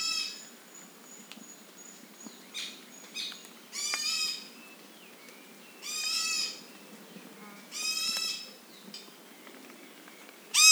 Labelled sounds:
Black Bulbul (Hypsipetes leucocephalus)
- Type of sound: call